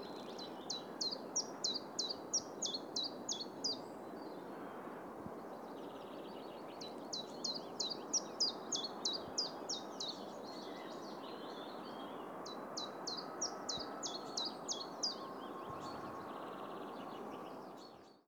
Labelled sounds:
Common Chiffchaff (Phylloscopus collybita)
- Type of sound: song